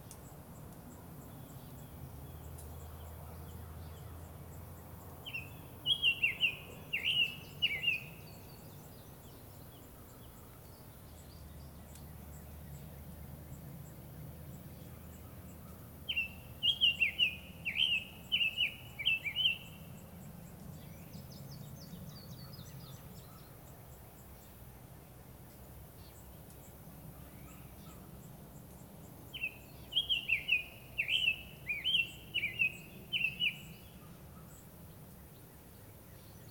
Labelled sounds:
Summer Tanager (Piranga rubra)
- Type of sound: song